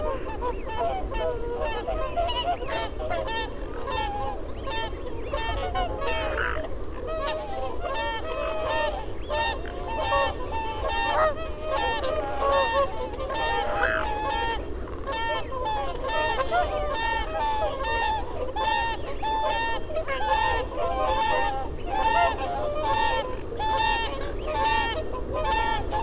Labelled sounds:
Whooper Swan (Cygnus cygnus)
- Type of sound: call
- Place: Tacumshin Lake (East End), County Wexford, Ireland
- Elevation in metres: 0
- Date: 2021-11-19 22:00